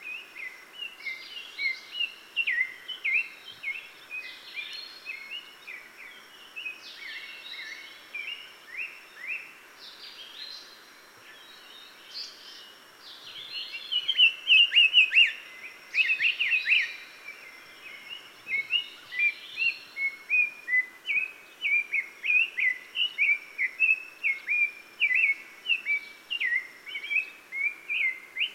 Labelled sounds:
African Thrush (Turdus pelios)
- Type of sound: song